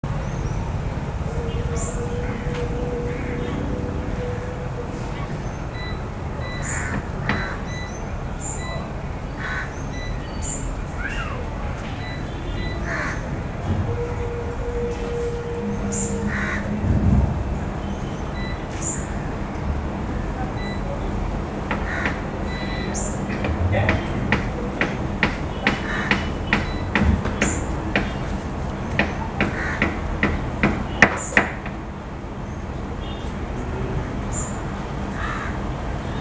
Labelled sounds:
Asian Brown Flycatcher (Muscicapa dauurica)
- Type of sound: call
- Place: Bardez (near Calangute), North Goa, Goa, India
- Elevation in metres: 10
- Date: 2014-11-20 12:30